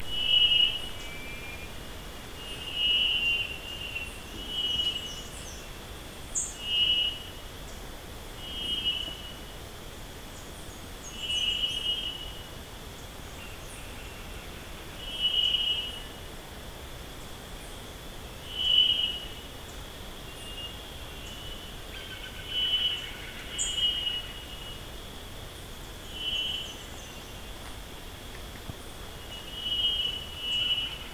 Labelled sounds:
Rufous-throated Solitaire (Myadestes genibarbis)
- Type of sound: song
- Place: Cachote, Barahona, Dominican Republic
- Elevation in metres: 1200
- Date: 2013-10-31 09:08
- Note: Habitat: broadleaf forest along a ridge. File modifications: cropped at both ends using Raven Lite and amplified by a factor of two. Equipment: Olympus LS-10 equipped with a Sennheiser MKE-400 microphone